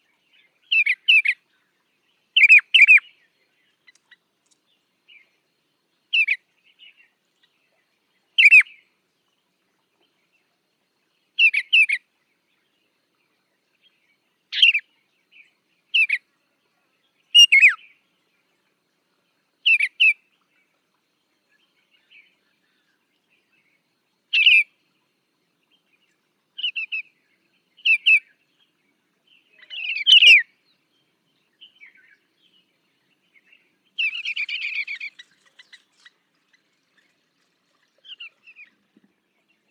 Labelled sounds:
Sooty-headed Bulbul (Pycnonotus aurigaster)